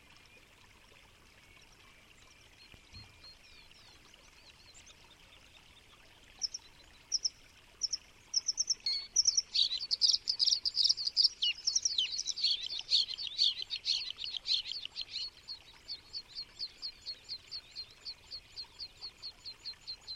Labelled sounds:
Bluethroat (Luscinia svecica)
- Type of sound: song